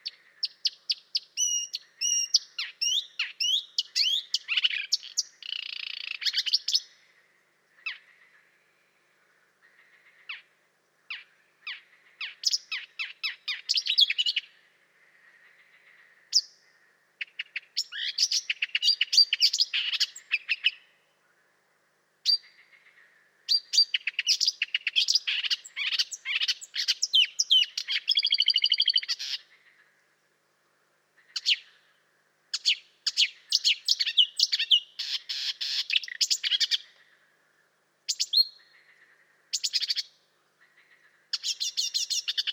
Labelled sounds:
Marsh Warbler (Acrocephalus palustris)
- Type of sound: song